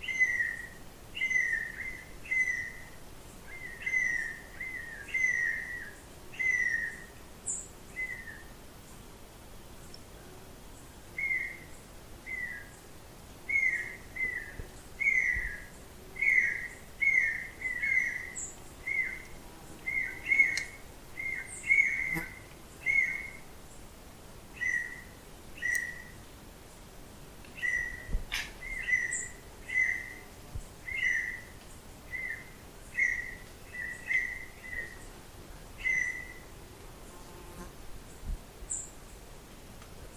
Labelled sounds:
Subtropical Cacique (Cacicus uropygialis)
- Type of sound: call